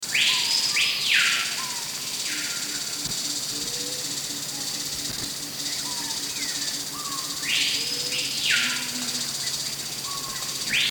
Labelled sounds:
Black-girdled Barbet (Capito dayi)
- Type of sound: song
- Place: Cristalino Jungle Lodge, MT, Brazil
- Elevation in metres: 240
- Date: 2004-06-22
- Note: Previously published on AVoCet as AV10118. Certainty: 100%. ID determined by: seen. GPS: Google Earth